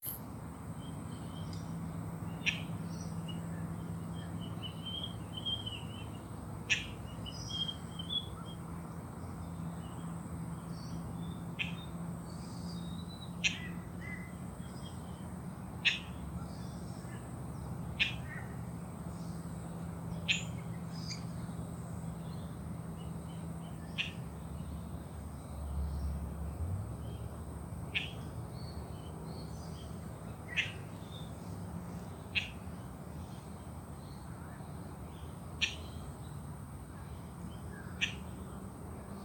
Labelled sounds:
Oriental Dollarbird (Eurystomus orientalis)
- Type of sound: call
- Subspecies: pacificus
- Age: adult
- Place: Clontarf Environment Reserve, Moreton Bay Region, Queensland, Australia
- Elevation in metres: 0
- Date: 2020-01-15 06:42